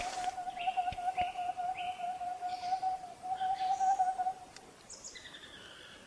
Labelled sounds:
Boreal Owl (Aegolius funereus)
- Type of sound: call
- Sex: male
- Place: Stolowe Mts. Nat. Park, kłodzki, Województwo dolnośląskie, Poland
- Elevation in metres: 600
- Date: 2015-03-24 19:00
- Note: call male opposite female sitting in the nest-hole entrance